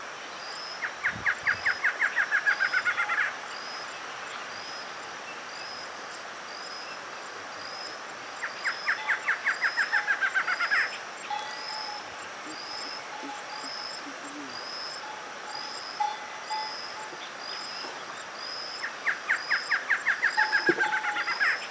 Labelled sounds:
Barred Antshrike (Thamnophilus doliatus)
- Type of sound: song
- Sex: male
- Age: adult
- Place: Monte Alegre Rio Paranã-Comunidade Sucuri-Bocão, Brazil
- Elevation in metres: 340
- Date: 2023-03-24 7:21
- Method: in the hand